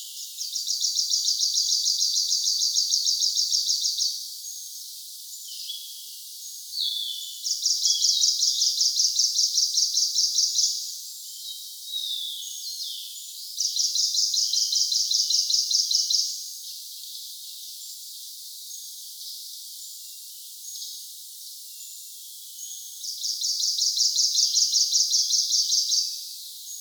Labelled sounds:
Chapin's Apalis (Apalis chapini)
- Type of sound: song
- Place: Nyamigado camp (and day trips from here), Mafwemiro forest, Mpwapwa, Dodoma Region, Tanzania
- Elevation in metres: 1996
- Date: 2019-06-16 06:31